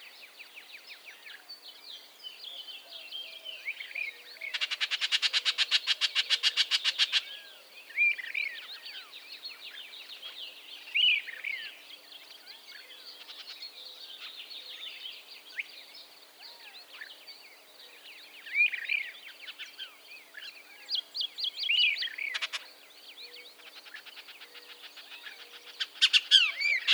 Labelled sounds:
Bullock's Oriole (Icterus bullockii)